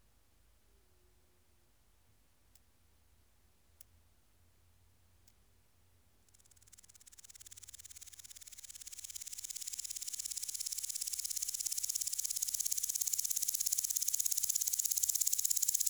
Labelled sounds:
Common Green Grasshopper (Omocestus viridulus)
- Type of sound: courtship song